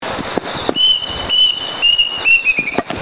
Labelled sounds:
Plaintive Cuckoo (Cacomantis merulinus)
- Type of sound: song
- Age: adult
- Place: Homalin, Hkamti, Sagaing Region, Myanmar
- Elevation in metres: 150
- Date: 2012-03-01 08:30